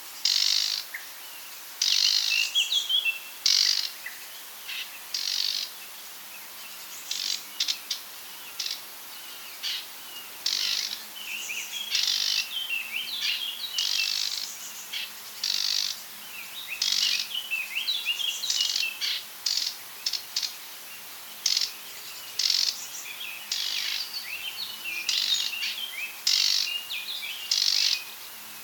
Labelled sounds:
Marsh Warbler (Acrocephalus palustris)
- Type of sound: call